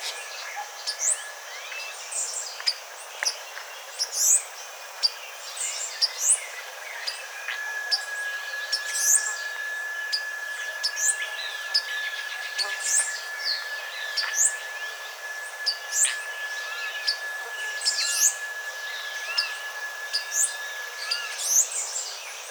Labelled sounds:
Huallaga Tanager (Ramphocelus melanogaster)
- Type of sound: song